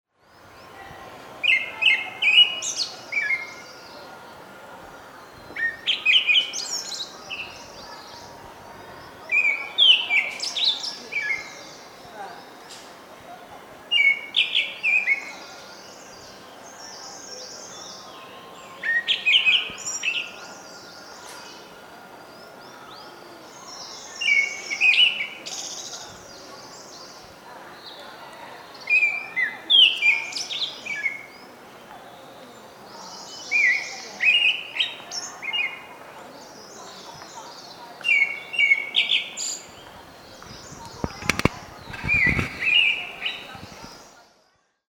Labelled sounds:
Black-breasted Thrush (Turdus dissimilis)
- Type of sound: song
- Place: Laifengshan National Forest Park, China
- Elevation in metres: 1700
- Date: 2008-05-26 08:30